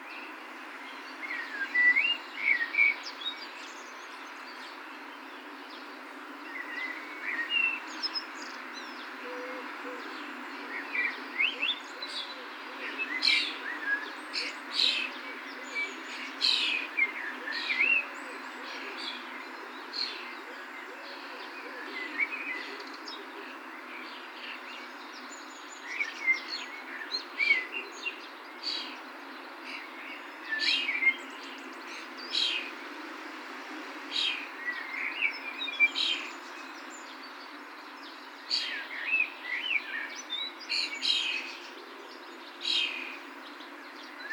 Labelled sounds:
Common Blackbird (Turdus merula)